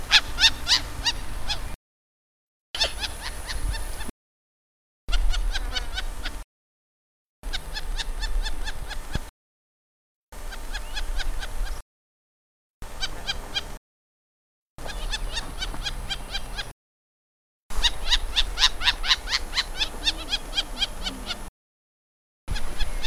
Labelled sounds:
Wattled Jacana (Jacana jacana)
- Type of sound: call
- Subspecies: hypomelaena
- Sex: male
- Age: adult
- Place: Chepo, Panamá, Panama
- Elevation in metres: 20
- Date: 2015-07-17 11:30
- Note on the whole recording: This jacana was male, visually determined by obvious sexual size dimorphism. Bouts from this individual have been condensed into a single file with 1 second of silence between bouts